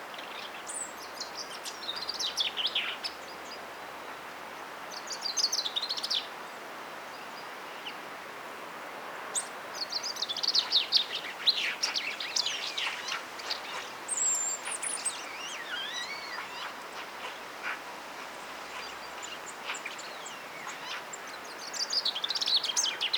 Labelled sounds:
Common Chaffinch (Fringilla coelebs)
- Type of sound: plastic song